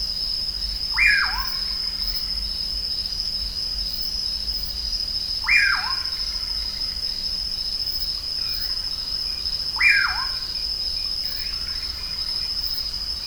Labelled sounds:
Pauraque (Nyctidromus albicollis)
- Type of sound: song